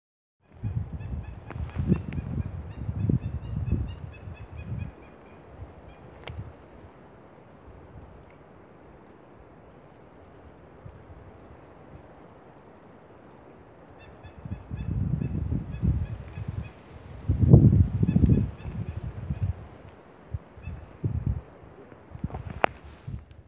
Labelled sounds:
Grey-breasted Mountain Toucan (Andigena hypoglauca)
- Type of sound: call
- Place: Alrededores de Roncesvalles_Tolima, Colombia
- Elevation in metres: 3200
- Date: 2016-06-26 16:00